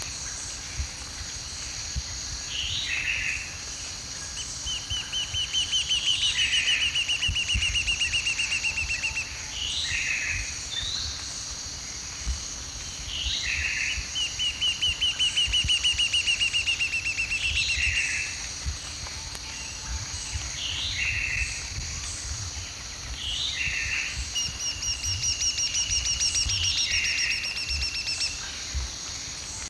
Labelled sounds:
Duida Woodcreeper (Lepidocolaptes duidae)
- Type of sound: song